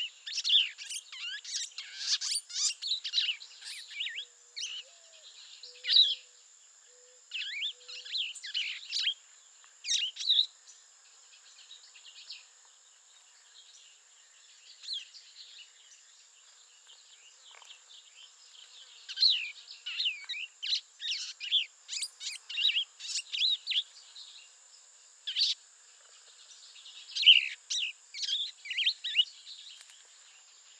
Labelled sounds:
Cassin's Vireo (Vireo cassinii)